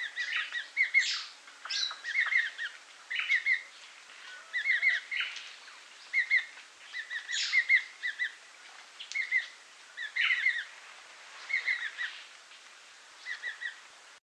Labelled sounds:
Rufous-margined Antwren (Herpsilochmus rufimarginatus)
- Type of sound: call